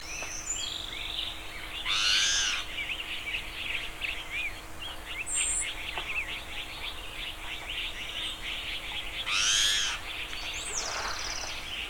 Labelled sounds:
Spotted Towhee (Pipilo maculatus)
- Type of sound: call
- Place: Cola de Caballo area, Nuevo Leon, Mexico
- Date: 2000-05-30 07:00
- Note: ID certainty 100%. (Archiv. tape 101 side B track 10 seq. A)